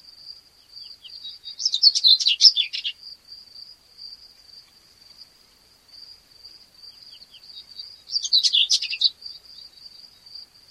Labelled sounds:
Common Whitethroat (Curruca communis)
- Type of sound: song